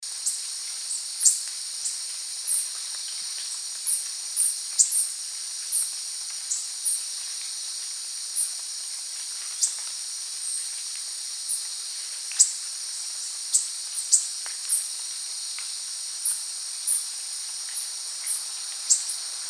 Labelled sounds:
Orange-bellied Flowerpecker (Dicaeum trigonostigma)
- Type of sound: call
- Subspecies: cinereigulare
- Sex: male
- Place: Near waterfall trail, Samar National Park, Eastern Visayas, Philippines
- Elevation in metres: 190
- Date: 2020-02-21 08:33